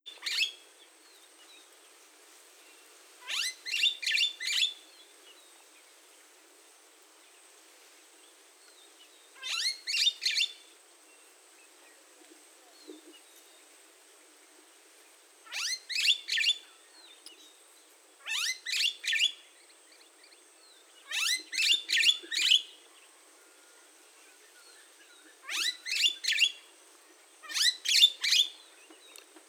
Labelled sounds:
Rüppell's Starling (Lamprotornis purpuroptera)
- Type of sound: song
- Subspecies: purpuroptera
- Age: adult
- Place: Keekorok Lodge, Mara, Narok County, Kenya
- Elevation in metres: 1600
- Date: 2022-10-03 15:35
- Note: Bird calling from tree in riverine woodland. Recording edited using Audacity, sound below 300 kHz removed to reduce background noise, otherwise unchanged